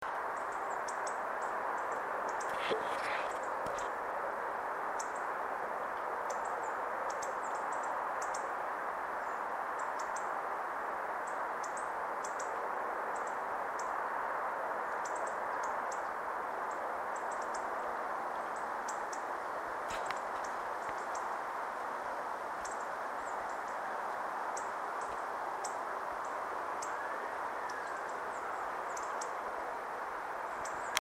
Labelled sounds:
Hawfinch (Coccothraustes coccothraustes)
- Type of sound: song
- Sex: male
- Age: adult
- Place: Bratislava, Bratislava V, Bratislavský kraj, Slovakia
- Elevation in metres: 140
- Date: 2021-12-03 14:46